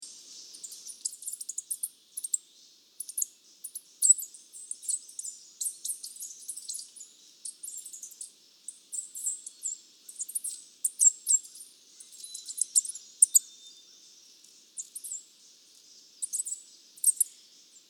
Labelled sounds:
Black-cheeked Warbler (Basileuterus melanogenys)
- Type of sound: song
- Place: Finca Lerida, Panama
- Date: 2015-03-04 09:00